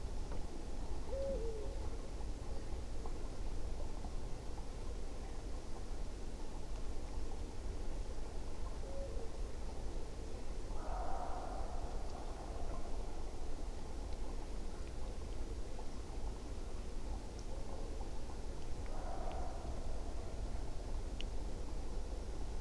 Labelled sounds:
Eurasian Eagle-Owl (Bubo bubo)
- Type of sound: song
- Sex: female
- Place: Uppland, Sweden
- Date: 1900-01-02 23:29
- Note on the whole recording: Member of the recording set Baltasars berguvsrevir